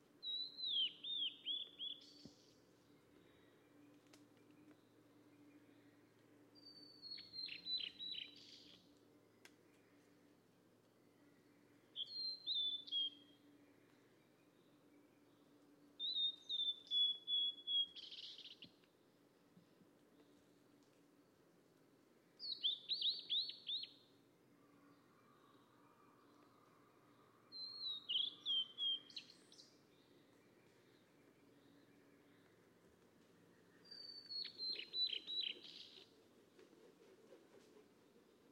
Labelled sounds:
Blue-and-white Flycatcher (Cyanoptila cyanomelana)
- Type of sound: song